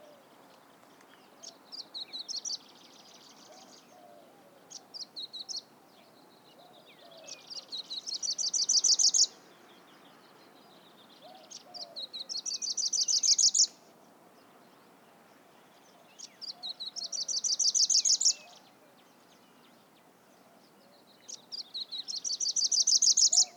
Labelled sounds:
Grey-breasted Prinia (Prinia hodgsonii)
- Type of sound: song
- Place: Bagan temples, Myanmar
- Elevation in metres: 80
- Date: 2020-03-10 08:36